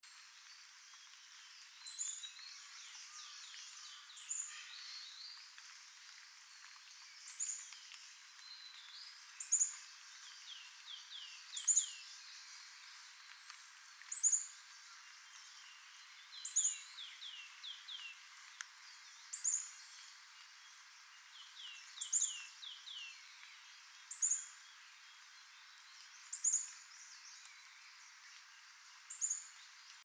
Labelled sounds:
Yellow-bellied Tit (Pardaliparus venustulus)
- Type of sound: call
- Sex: male
- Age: adult
- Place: Hubei Province Shen Nongjia NR, China
- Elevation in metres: 2000
- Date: 2021-05-14 05:54